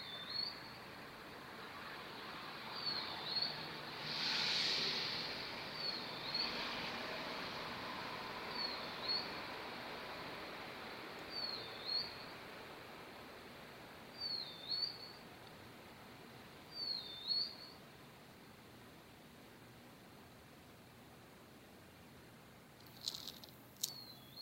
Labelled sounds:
Band-winged Nightjar (Systellura longirostris)
- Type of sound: song